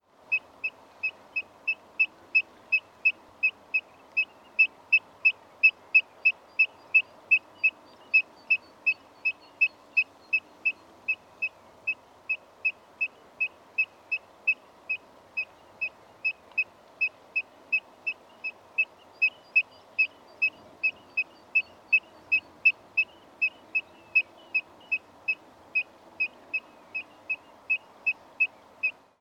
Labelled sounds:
Eurasian Dotterel (Charadrius morinellus)
- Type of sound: song
- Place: Björkfjället, Ammarnäs, Västerbottens län, Sweden
- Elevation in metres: 850
- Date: 2020-06-23 05:00